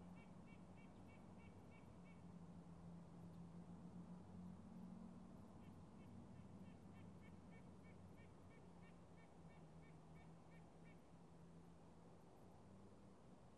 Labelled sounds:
Great Horned Owl (Bubo virginianus)
- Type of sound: call